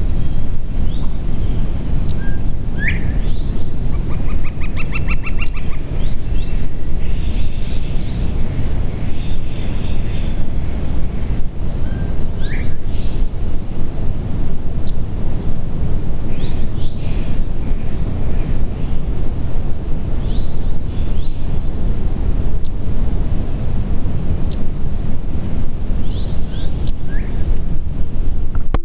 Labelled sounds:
Northern Bobwhite (Colinus virginianus)
- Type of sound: song